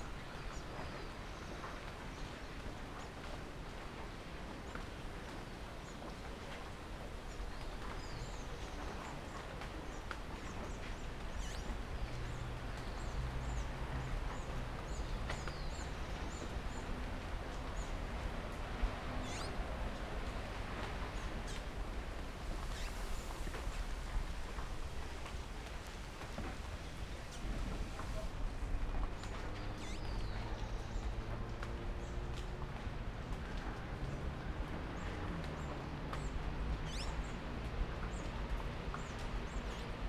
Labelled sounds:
Blue-grey Tanager (Thraupis episcopus)
- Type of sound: song